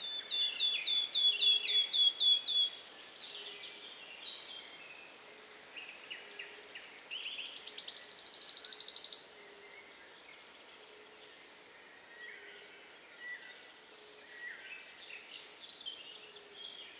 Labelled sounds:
Wood Warbler (Phylloscopus sibilatrix)
- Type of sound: song